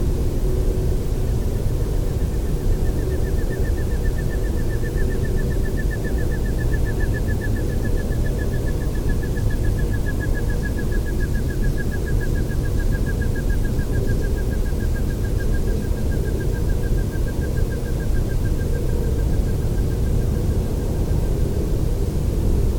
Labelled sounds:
Common Goldeneye (Bucephala clangula)
- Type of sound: nocturnal flight call
- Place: Cavan-Monaghan (near Millbrook), Peterborough County, Ontario, Canada
- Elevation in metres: 240
- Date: 2021-12-09 05:00
- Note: Millbrook Nocturnal Flight Call Station. Wing whistling